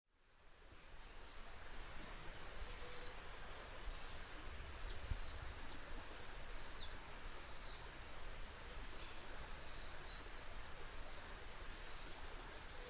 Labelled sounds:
Band-tailed Barbthroat (Threnetes ruckeri)
- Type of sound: song
- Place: Las Esquinas Rainforest Lodge, Puntarenas, Costa Rica
- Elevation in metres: 260
- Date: 2018-08-16 04:00